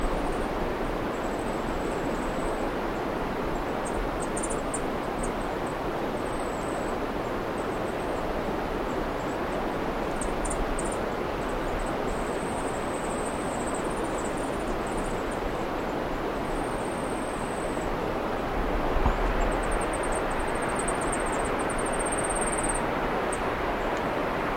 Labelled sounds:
Pearled Treerunner (Margarornis squamiger)
- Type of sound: song
- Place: PNN Chingaza, Sector monteredonde, Colombia
- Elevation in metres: 2800
- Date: 2005-06-19 15:36